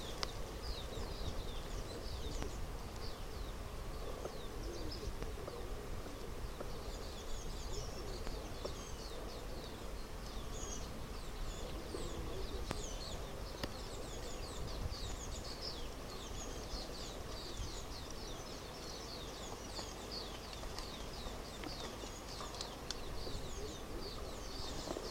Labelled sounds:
Green-fronted White-eye (Zosterops minor)
- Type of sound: call
- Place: Rondon Ridge, Mount Hagen, Dei District, Western Highlands Province, Papua New Guinea
- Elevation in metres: 1600
- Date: 2017-07-05 14:00
- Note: Green-fronted White-eye Z. minor following both Pratt & Beehler and Gregory New Guinea Field Guides; clearly not Black-fronted White-eye (now Z. chrysolaemus), for some years we thought maybe New Guinea White-eye range extension, but the split of Green-fronted clears it up nicely, we just need IOC to follow!